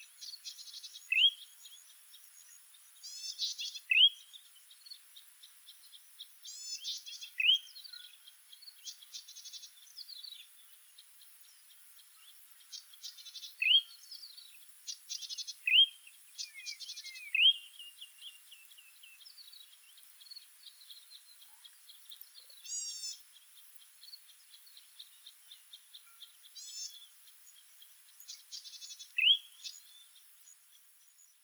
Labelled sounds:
Golden-headed Cisticola (Cisticola exilis)